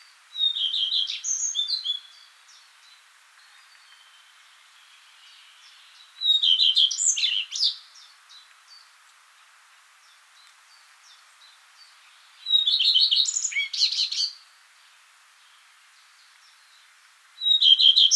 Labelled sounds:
Common Redstart (Phoenicurus phoenicurus)
- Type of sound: song
- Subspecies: phoenicurus
- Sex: male
- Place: Mookerheide (near Mook), Mook en Middelaar, Limburg, Netherlands
- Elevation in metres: 60
- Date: 2022-06-11 11:41